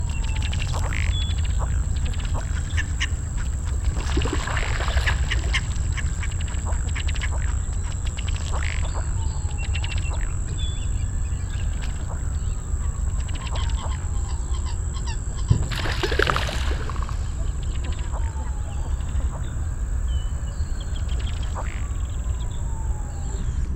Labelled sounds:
Ruddy Duck (Oxyura jamaicensis)
- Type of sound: song
- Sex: male
- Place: Mx, Distrito Federal, Xochimilco, Mexico
- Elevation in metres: 2200
- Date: 2018-07-01 10:00